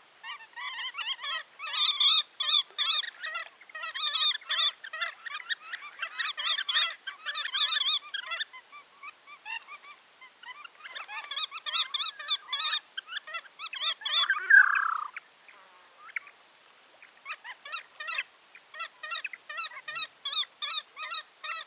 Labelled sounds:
Hooded Grebe (Podiceps gallardoi)